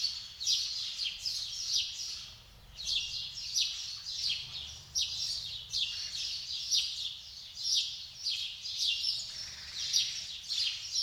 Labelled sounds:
House Sparrow (Passer domesticus)
- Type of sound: call